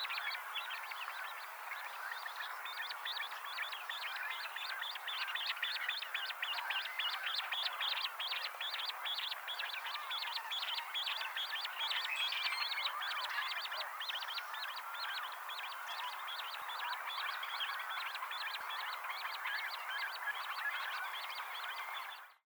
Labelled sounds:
Western Grebe (Aechmophorus occidentalis)